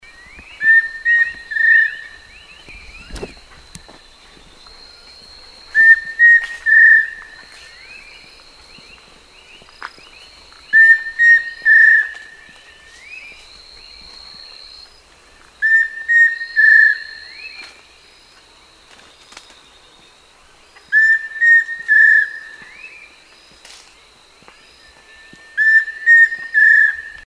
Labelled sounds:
Pheasant Cuckoo (Dromococcyx phasianellus)
- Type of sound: song
- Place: Tikal National Park, old airstrip, Peten, Guatemala
- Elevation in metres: 240
- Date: 2013-03-11 08:00
- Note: Bird in edge forest and secondary habitat next to the old airstrip